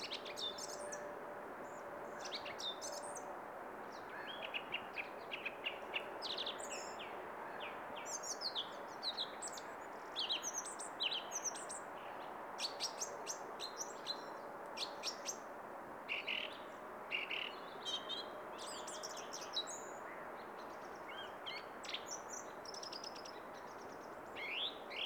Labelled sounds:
Song Thrush (Turdus philomelos)
- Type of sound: song